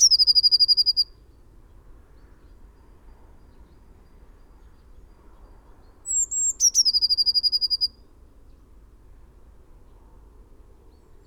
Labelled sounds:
Eurasian Blue Tit (Cyanistes caeruleus)
- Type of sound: song